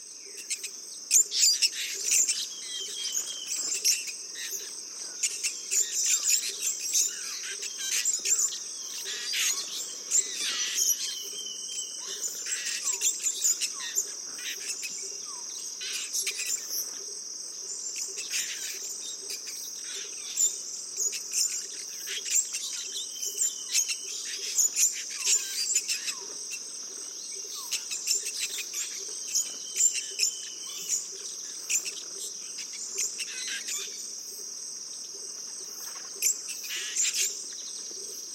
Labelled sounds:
Red-flanked Lorikeet (Hypocharmosyna placentis)
- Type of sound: call
- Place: Foli, Halmahera, Indonesia
- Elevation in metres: 120
- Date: 2017-07-08 07:30